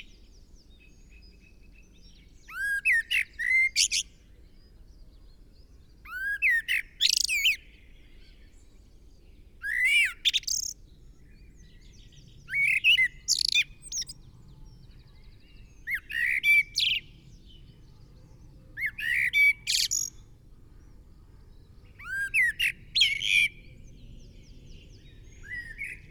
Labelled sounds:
Common Blackbird (Turdus merula)
- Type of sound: song